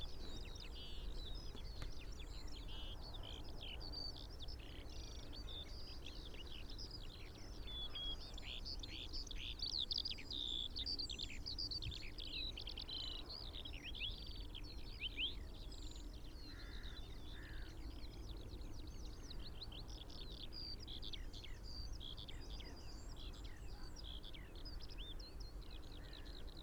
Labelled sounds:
Eurasian Skylark (Alauda arvensis)
- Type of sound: song
- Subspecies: arvensis
- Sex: male
- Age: adult
- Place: Ryedale District (near West Lutton), North Yorkshire, England, United Kingdom
- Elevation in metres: 100
- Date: 2023-03-29 07:41